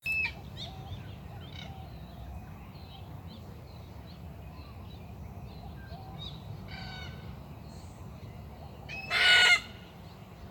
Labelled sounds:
Red-tailed Black Cockatoo (Calyptorhynchus banksii)
- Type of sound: call
- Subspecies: banksii
- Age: adult
- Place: Charles Darwin University, Darwin Municipality, Northern Territory, Australia
- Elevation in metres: 10
- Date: 2021-05-15 07:16
- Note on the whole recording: contact call from individuals feeding in trees near one another (4 birds in total)